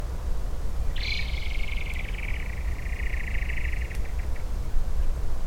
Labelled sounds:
Common Blackbird (Turdus merula)
- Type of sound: call
- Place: Arrondissement de Poitiers (near Liniers), Vienne, Nouvelle-Aquitaine, France
- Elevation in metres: 130
- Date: 2023-03-22 06:00